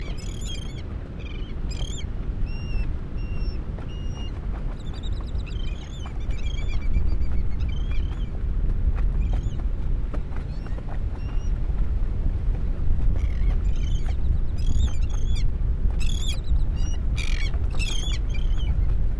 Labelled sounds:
West African Crested Tern (Thalasseus albididorsalis)
- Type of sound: flight call
- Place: Grand-Lahou, Lagunes, Ivory Coast
- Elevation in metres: 0
- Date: 2015-09-30 17:00